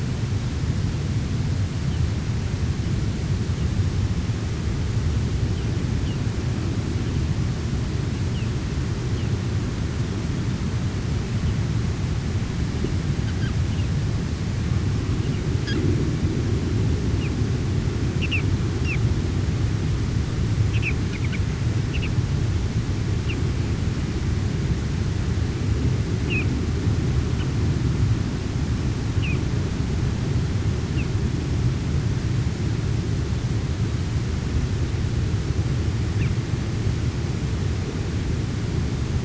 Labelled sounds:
Ruddy Turnstone (Arenaria interpres)
- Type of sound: nocturnal flight call
- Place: Tory Island, County Donegal, County Donegal, Ireland
- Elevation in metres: 10
- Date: 2021-08-05 03:00